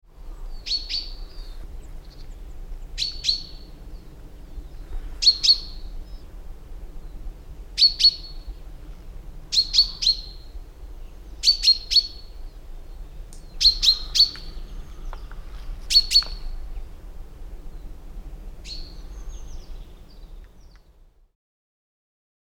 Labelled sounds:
Common Chaffinch (Fringilla coelebs)
- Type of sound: alarm call
- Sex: male
- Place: Gmina Chorzele, przasnyski, mazowieckie, Poland
- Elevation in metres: 170
- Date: 2018-04-07 09:30